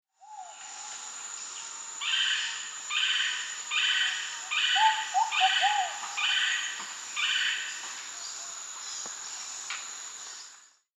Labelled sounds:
Golden-naped Woodpecker (Melanerpes chrysauchen)
- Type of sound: call
- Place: Esquinas lodge, Piedras Blancas NP, Puntarenas, Costa Rica
- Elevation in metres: 100
- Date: 2010-03-20 10:15
- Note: (Background: Short-billed Pigeon)